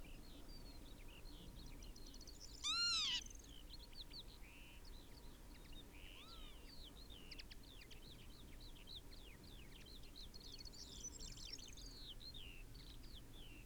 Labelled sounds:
Northern Lapwing (Vanellus vanellus)
- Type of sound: call
- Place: Ryedale District (near Helperthorpe), North Yorkshire, England, United Kingdom
- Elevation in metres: 110
- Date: 2014-07-04 05:54